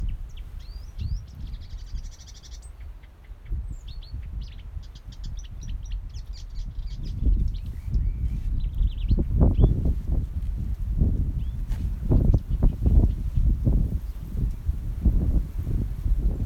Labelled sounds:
Marsh Warbler (Acrocephalus palustris)
- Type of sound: song
- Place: Great Britain (near Cresswell), Northumberland, England, United Kingdom
- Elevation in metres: 10
- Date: 2019-06-08 18:00